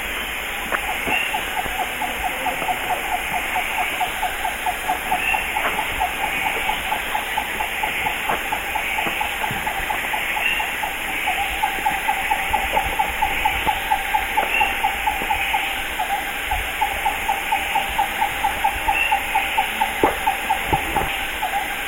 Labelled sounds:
Mountain Barbet (Psilopogon monticola)
- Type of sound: song
- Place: Bakalalan, Sarawak, Borneo, Malaysia
- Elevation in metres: 1200
- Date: 2014-11-04 11:00
- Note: filtered for bug noise